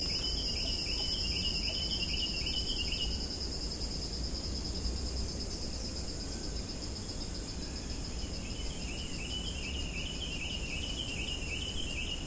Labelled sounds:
Grey Longbill (Macrosphenus concolor)
- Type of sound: song
- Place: Parc National du Banco, Ivory Coast
- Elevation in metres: 30
- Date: 2015-04-04 10:00